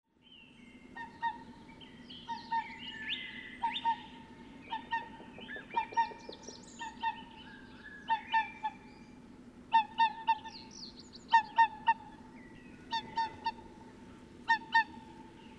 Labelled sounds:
Whooper Swan (Cygnus cygnus)
- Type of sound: call, flight call
- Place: Pietkowo, Podlaskie Voivodeship, Poland
- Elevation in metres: 130
- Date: 2021-04-09 19:30